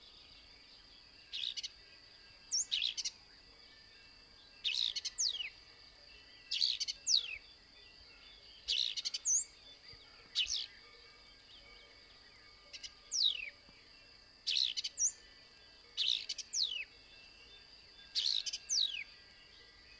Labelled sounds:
Whinchat (Saxicola rubetra)
- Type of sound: song